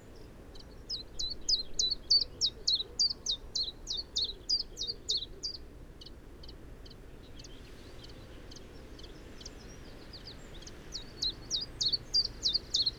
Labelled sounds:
Common Chiffchaff (Phylloscopus collybita)